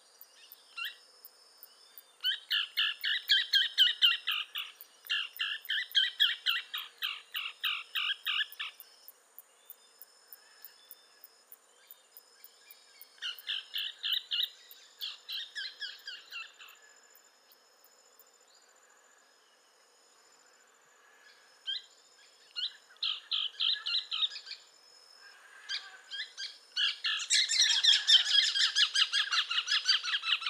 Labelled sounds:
Rusty-backed Spinetail (Cranioleuca vulpina)